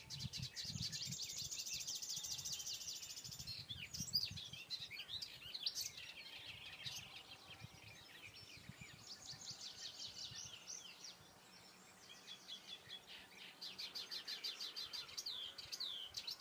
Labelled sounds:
Melodious Warbler (Hippolais polyglotta)
- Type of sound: song